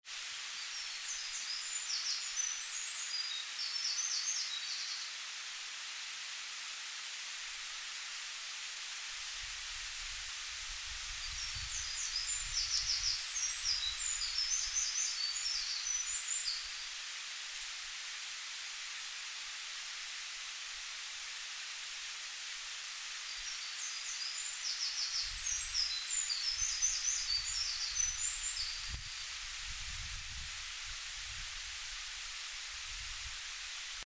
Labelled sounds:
Eurasian Wren (Troglodytes troglodytes)
- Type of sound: song
- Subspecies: ogawae
- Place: Shiratani Unsuikyo, Yakushima, Japan
- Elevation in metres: 750
- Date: 2015-03-24 10:49